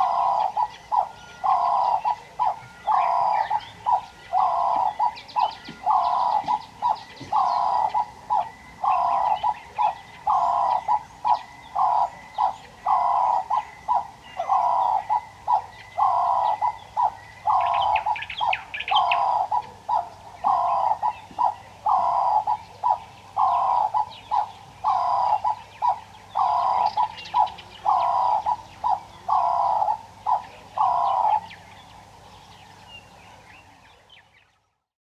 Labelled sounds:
Ring-necked Dove (Streptopelia capicola)
- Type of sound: song